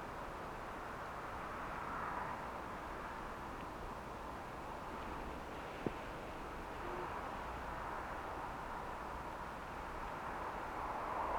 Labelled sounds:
Tawny Owl (Strix aluco)
- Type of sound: song